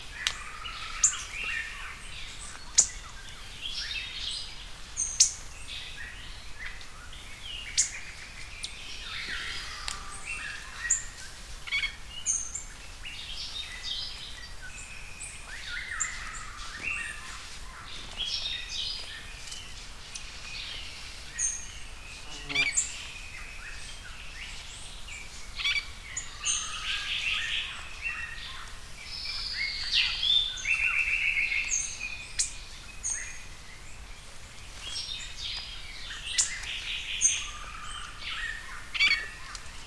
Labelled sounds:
Red-headed Tanager (Piranga erythrocephala)
- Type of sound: call
- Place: Cerro de San Juan, Nayarit, Mexico
- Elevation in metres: 1000
- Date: 2002-04-06 10:30
- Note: ID certainty 100%. (Archiv. tape 147 side B track 17 seq. A)